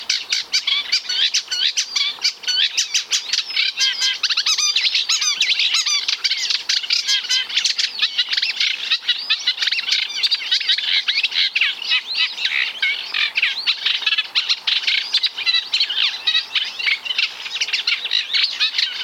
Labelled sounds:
Eurasian Reed Warbler (Acrocephalus scirpaceus)
- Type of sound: song
- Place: De Zoom - Kalmthoutse Heide (near Kalmthout), Antwerp, Flanders, Belgium
- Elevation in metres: 20
- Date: 2019-06-29 00:00